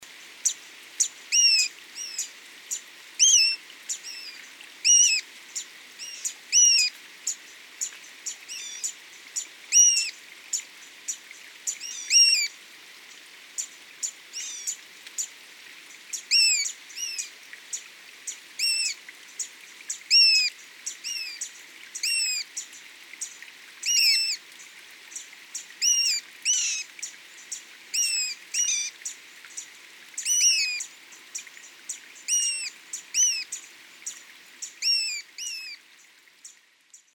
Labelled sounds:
Itatiaia Spinetail (Asthenes moreirae)
- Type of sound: call
- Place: Brazil Itatiaia National Park. Agulhas Negras road, Brazil
- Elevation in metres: 2400
- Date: 2008-11-14 10:02